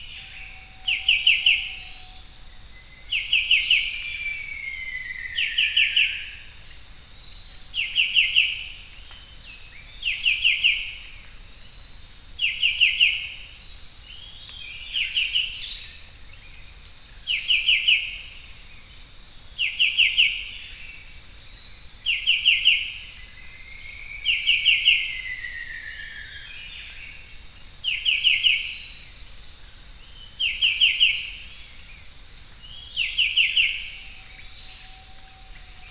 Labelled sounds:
Green Shrike-Vireo (Vireolanius pulchellus)
- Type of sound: song
- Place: Bonampak, Chiapas, Mexico
- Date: 2003-04-11 10:45
- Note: ID certainty 100%. (Archiv. tape 164 side A track 36 seq. A)